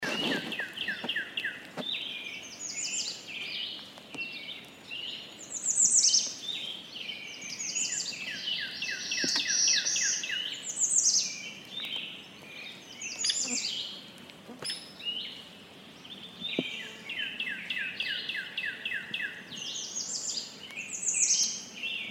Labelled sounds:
American Redstart (Setophaga ruticilla)
- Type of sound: call, song
- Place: Caroline (near Brooktondale), Tompkins County, New York, United States
- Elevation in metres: 460
- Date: 2018-06-29 08:30